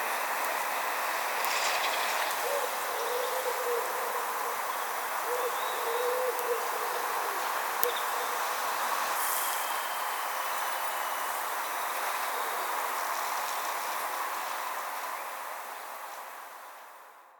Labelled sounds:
Common Wood Pigeon (Columba palumbus)
- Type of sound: call